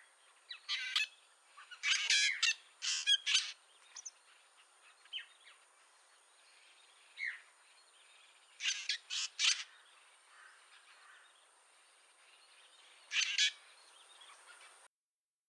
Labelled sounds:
Black Drongo (Dicrurus macrocercus)
- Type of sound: song